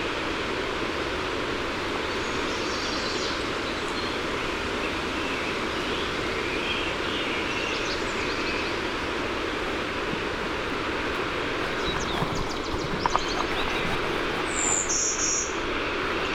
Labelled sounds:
Golden-winged Warbler (Vermivora chrysoptera)
- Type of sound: song